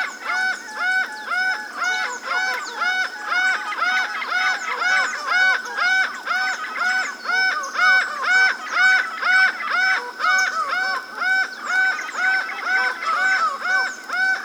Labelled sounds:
Laughing Falcon (Herpetotheres cachinnans)